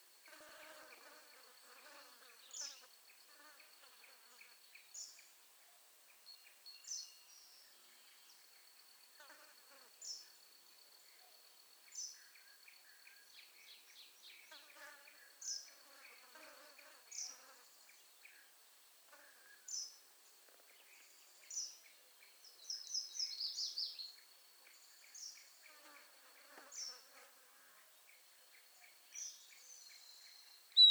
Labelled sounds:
Northern Beardless Tyrannulet (Camptostoma imberbe)
- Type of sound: call